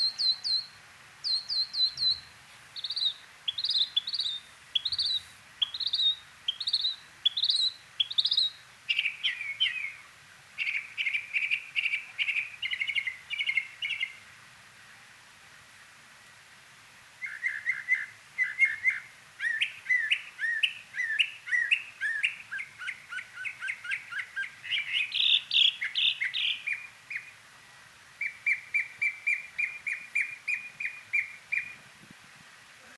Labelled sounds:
Northern Mockingbird (Mimus polyglottos)